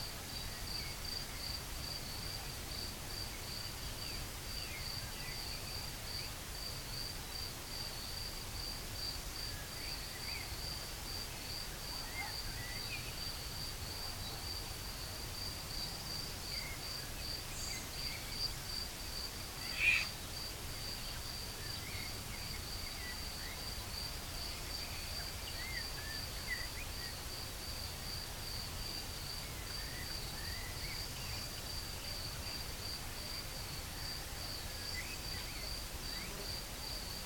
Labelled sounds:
Common Cuckoo (Cuculus canorus)
- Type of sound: song